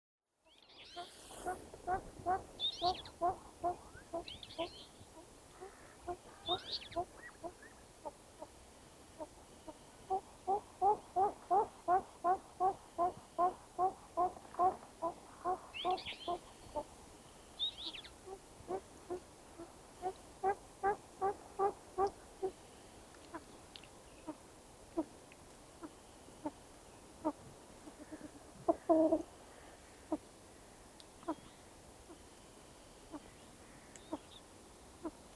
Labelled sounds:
Common Pheasant (Phasianus colchicus)
- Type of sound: call
- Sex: male
- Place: Stange, Hedmark, Norway
- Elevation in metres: 150
- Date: 2017-04-14 14:12